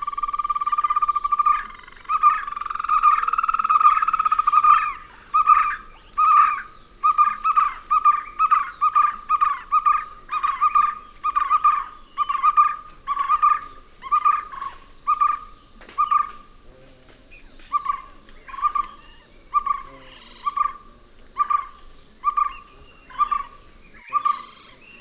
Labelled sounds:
White-cheeked Barbet (Psilopogon viridis)
- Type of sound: call